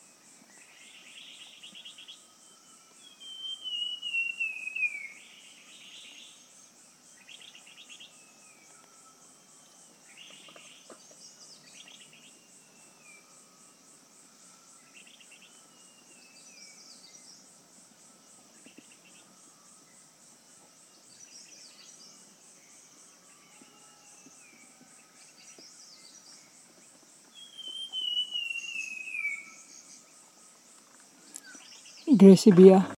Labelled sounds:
Grey Sibia (Heterophasia gracilis)
- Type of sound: call